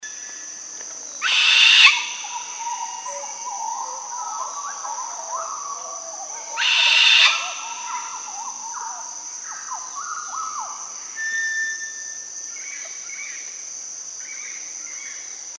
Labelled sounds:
Sulphur-crested Cockatoo (Cacatua galerita)
- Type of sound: call
- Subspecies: triton
- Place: Saporkren, Waigeo Selatan, Kabupaten Raja Ampat, Papua Barat, Indonesia
- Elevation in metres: 200
- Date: 2016-09-27 06:30